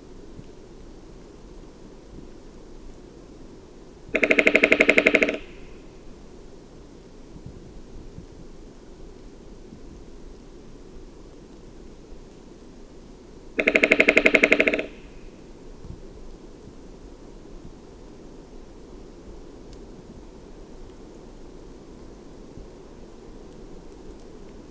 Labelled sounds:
Eurasian Three-toed Woodpecker (Picoides tridactylus)
- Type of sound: drumming